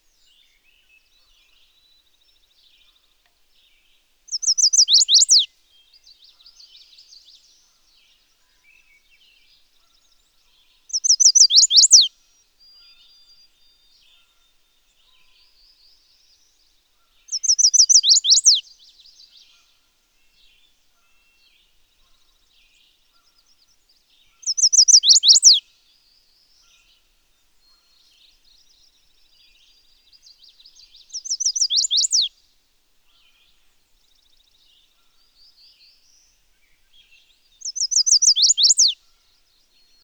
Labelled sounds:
Chestnut-sided Warbler (Setophaga pensylvanica)
- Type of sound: song